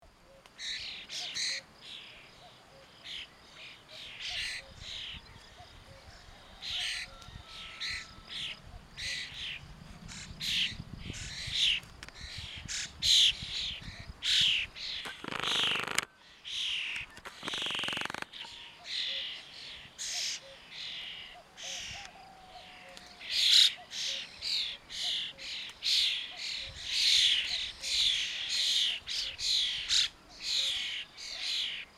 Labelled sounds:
Common Starling (Sturnus vulgaris)
- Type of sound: call
- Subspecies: vulgaris
- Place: Toky, Pidvolochys'kyi district, Ternopil's'ka oblast, Ukraine
- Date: 2017-05-28 11:25